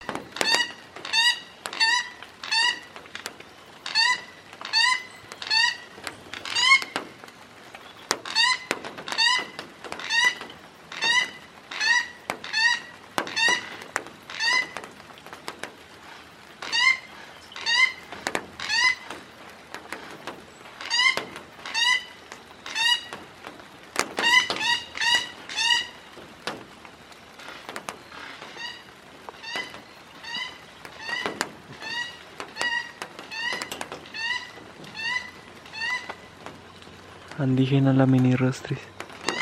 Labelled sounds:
Plate-billed Mountain Toucan (Andigena laminirostris)
- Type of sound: call
- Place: Reserva Natural la Planada, Resguardo Indígena Pialapi Pueblo viejo, Ricaurte, Nariño., Colombia
- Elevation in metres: 1400
- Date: 2017-08-18 17:30